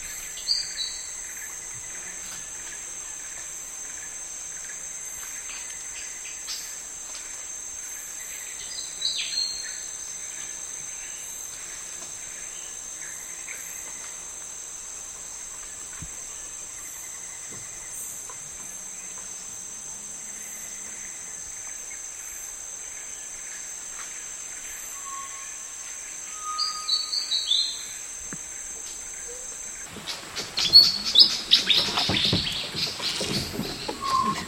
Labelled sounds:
Malaysian Pied Fantail (Rhipidura javanica)
- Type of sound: call, song
- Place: Menanggol tributary, Lower Kinabatangan River, Sabah, Borneo, Malaysia
- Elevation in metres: 10
- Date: 2013-08-21 08:00
- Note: Pair at a nest chasing off a Black Magpie at 0:30